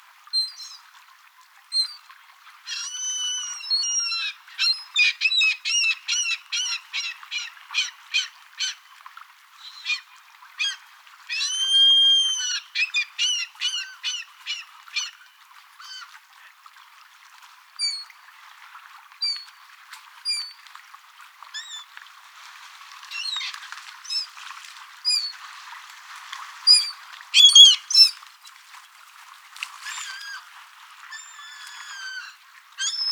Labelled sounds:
European Herring Gull (Larus argentatus)
- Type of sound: call
- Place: Barnim (near Joachimsthal), Brandenburg, Germany
- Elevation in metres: 40
- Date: 2020-01-19 10:00
- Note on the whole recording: subadult